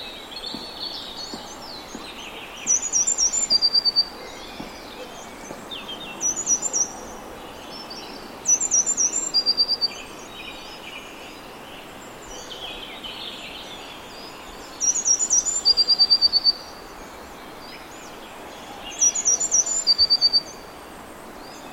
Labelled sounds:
Eurasian Blue Tit (Cyanistes caeruleus)
- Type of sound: song